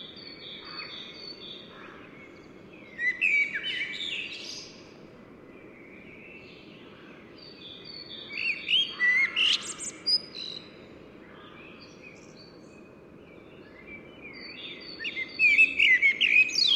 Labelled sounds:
Common Blackbird (Turdus merula)
- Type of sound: song